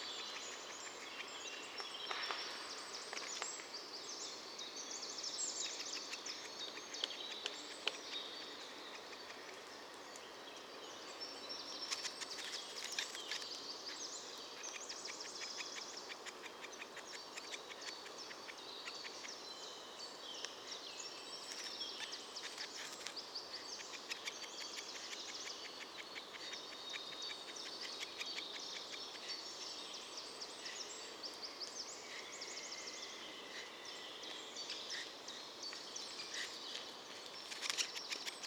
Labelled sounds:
Great Spotted Woodpecker (Dendrocopos major)